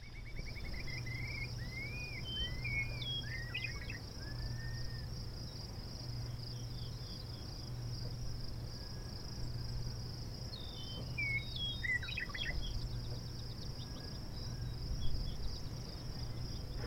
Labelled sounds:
Long-billed Curlew (Numenius americanus)
- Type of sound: song
- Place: Kevin Rim, Toole County, Montana, United States
- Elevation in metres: 1200
- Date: 2015-05-30 10:43